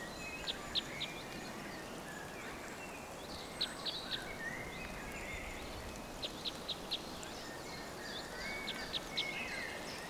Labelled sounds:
Red Crossbill (Loxia curvirostra)
- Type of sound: call